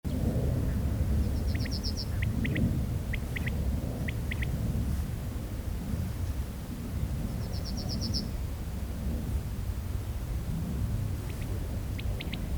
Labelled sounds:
Common Quail (Coturnix coturnix)
- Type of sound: song
- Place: Bodenseekreis (near Salem), Tübingen, Baden-Württemberg, Germany
- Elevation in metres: 440
- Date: 2021-08-01 20:29